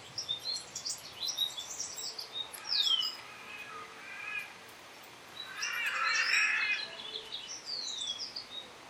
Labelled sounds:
Purple-throated Euphonia (Euphonia chlorotica)
- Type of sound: song
- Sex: male
- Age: adult
- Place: Cristianópolis, Fazenda Marco Polo - Goiás, Brazil
- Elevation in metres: 800
- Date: 2022-07-09 7:11